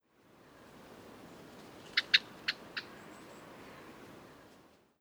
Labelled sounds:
Common Blackbird (Turdus merula)
- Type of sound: alarm call, call, chak
- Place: Vaibla Linnujaam (near Vaibla), Viljandi Parish, Viljandi maakond, Estonia
- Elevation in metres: 40
- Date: 2021-10-03 06:30